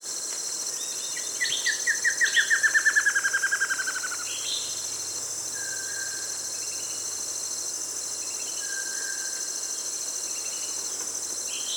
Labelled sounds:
Scarlet-rumped Trogon (Harpactes duvaucelii)
- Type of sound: song
- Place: Borneo Rainforest Lodge, Danum Valley, Sabah, Borneo, Malaysia
- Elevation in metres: 150
- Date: 2013-12-25 08:53